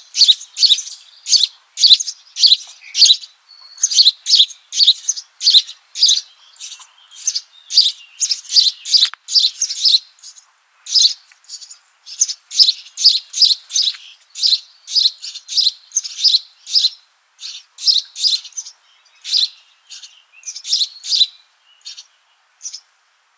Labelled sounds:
House Sparrow (Passer domesticus)